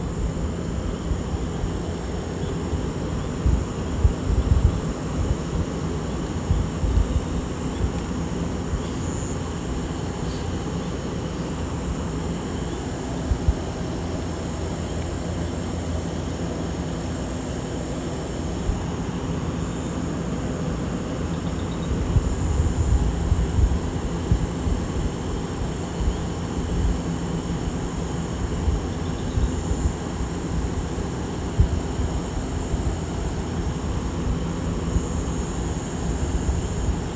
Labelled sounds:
Puerto Rican Red-eyed Frog (Eleutherodactylus antillensis)
- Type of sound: advertisement call, territorial call
- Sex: male
- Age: adult
- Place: Carolina, Puerto Rico
- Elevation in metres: 10
- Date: 2022-06-01 22:00
- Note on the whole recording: Quite poor recording of distant chorus. E. coqui also heard. I believe the clicking sequences come from E. antillensis, but not certain. Local name: churí